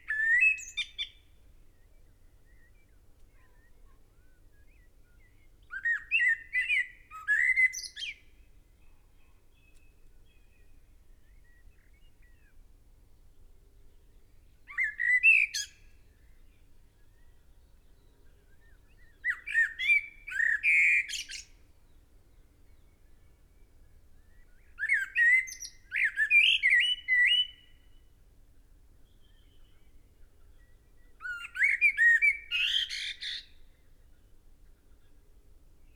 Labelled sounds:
Common Blackbird (Turdus merula)
- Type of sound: song